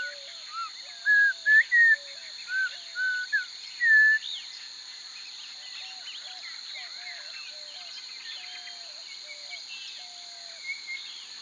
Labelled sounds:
Audubon's Oriole (Icterus graduacauda)